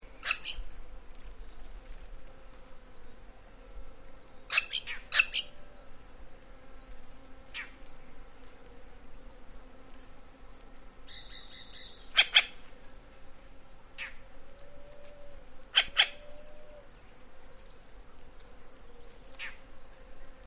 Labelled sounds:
White-tailed Jay (Cyanocorax mystacalis)
- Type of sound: call
- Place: Chaparri Lodge, Lambayeque, Peru
- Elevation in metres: 440
- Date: 2011-05-09 07:54
- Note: sporadic short calls